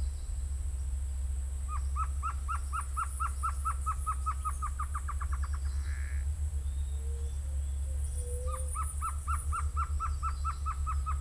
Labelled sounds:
Great Antshrike (Taraba major)
- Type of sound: song